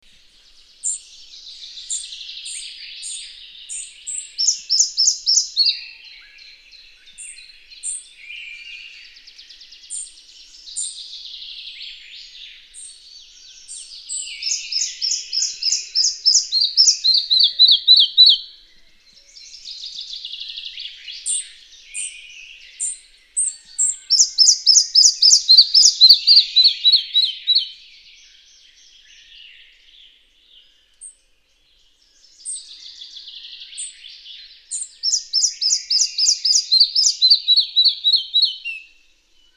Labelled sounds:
Red-breasted Flycatcher (Ficedula parva)
- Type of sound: song
- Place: Höbringi / Höbring, Lääne-Nigula Parish, Lääne maakond, Estonia
- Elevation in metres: 30
- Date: 2019-05-15 07:30
- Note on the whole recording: I copied the same data to both channels, because a lot of interference in one